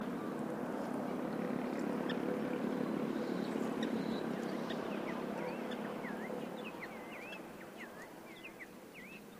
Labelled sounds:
Javan Plover (Charadrius javanicus)
- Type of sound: flight call
- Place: Tibar fishponds, East Timor
- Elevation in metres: 1
- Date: 2009-09-22 08:00
- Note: First Timor record of Javan Plover, breeding at this site in 2010